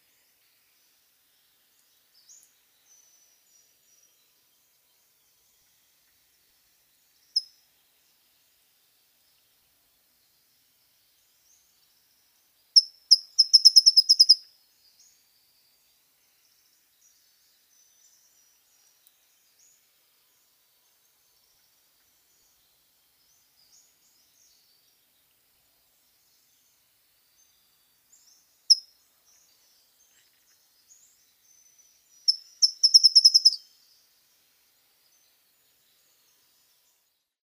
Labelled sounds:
California Towhee (Melozone crissalis)
- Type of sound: song